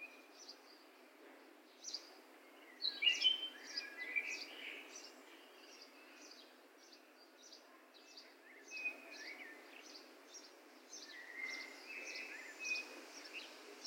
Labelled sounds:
House Sparrow (Passer domesticus)